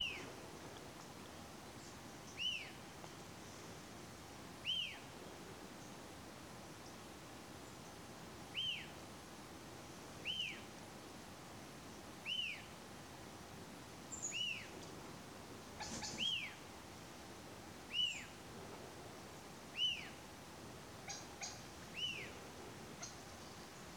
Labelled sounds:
Chilean Elaenia (Elaenia chilensis)
- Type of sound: song
- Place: Minas, Neuquén, Argentina
- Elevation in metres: 1500
- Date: 2018-03-04 10:00
- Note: Sendero camino a la cascada